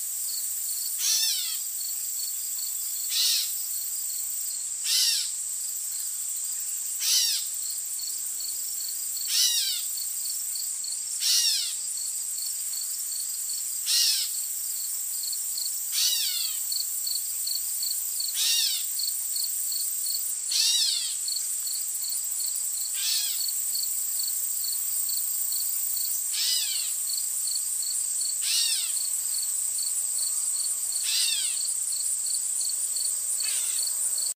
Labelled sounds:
Grey Catbird (Dumetella carolinensis)